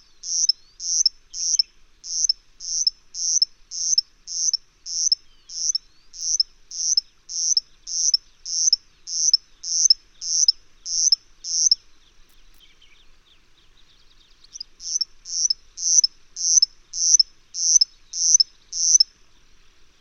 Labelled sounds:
Russet Bush Warbler (Locustella mandelli)
- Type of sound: song